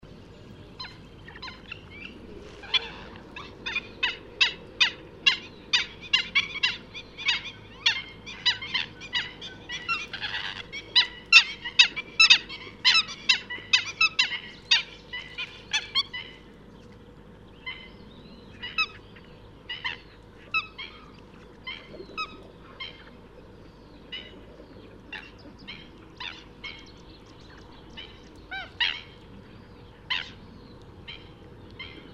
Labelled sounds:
Black-winged Stilt (Himantopus himantopus)
- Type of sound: call
- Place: Estany d'Ivars-Vilasana, El Pla d'Urgell, Catalunya, Spain
- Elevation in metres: 240
- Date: 2019-03-30 10:00
- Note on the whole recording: Flock of 14 individuals foraging on shallow waters